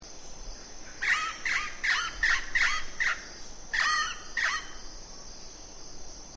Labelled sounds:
Russet-backed Oropendola (Psarocolius angustifrons)
- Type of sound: call
- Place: Manu Learning Center, Madre de Dios, Peru
- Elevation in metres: 500
- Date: 2011-06-03 06:12
- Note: same session as XC122299 and XC122300. short cut of whinier calls